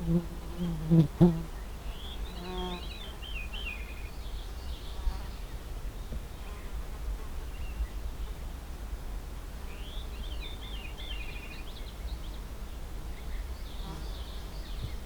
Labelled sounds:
Veery (Catharus fuscescens)